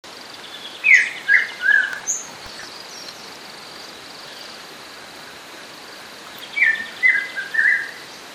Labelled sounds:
Black-throated Grosbeak (Saltator fuliginosus)
- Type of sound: song
- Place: Trilha dos Tucanos, Tapirai, São Paulo, Brazil
- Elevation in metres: 750
- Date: 2018-09-09 7:03